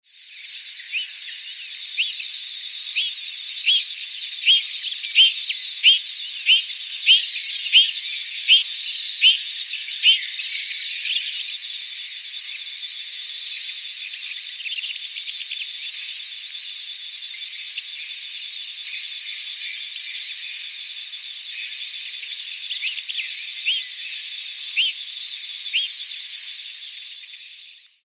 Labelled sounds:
Sharp-tailed Grass Tyrant (Culicivora caudacuta)
- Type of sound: song
- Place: Tapyta, Caazapa, Paraguay
- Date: 2001-08-03